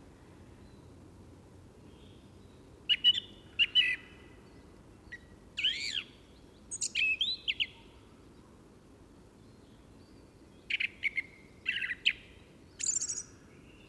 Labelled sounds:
Song Thrush (Turdus philomelos)
- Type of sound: song